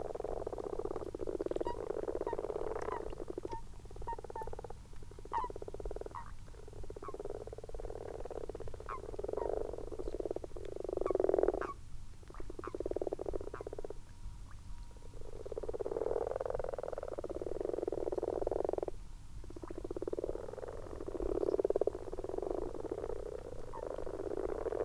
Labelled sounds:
Common Frog (Rana temporaria)
- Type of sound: advertisement call